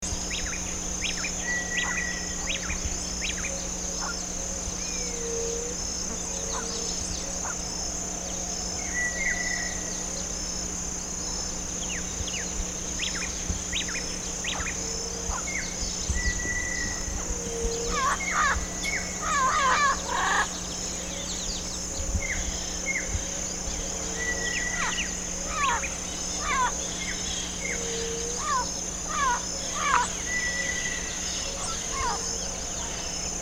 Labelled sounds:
Little Tinamou (Crypturellus soui)
- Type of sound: song
- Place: Parauapebas, Parauapebas, Pará, Brazil
- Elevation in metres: 170
- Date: 2015-02-09 10:00